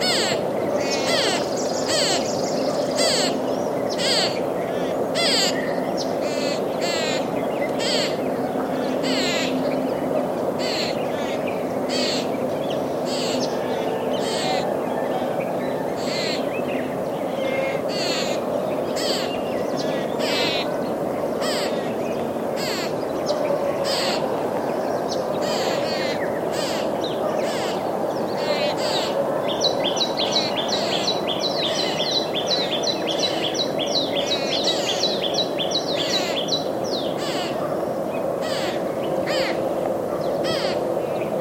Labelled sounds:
Large Grey Babbler (Argya malcolmi)
- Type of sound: call
- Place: Kothrud, Pune, Maharashtra, India
- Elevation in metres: 600
- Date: 2011-01-21 08:33